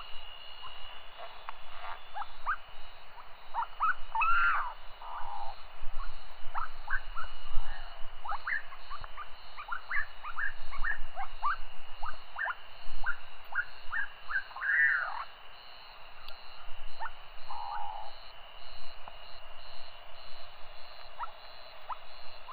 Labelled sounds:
Pauraque (Nyctidromus albicollis)
- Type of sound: call